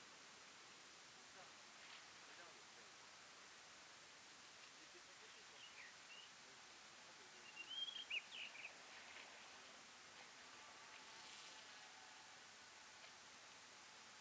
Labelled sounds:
Blue Rock Thrush (Monticola solitarius)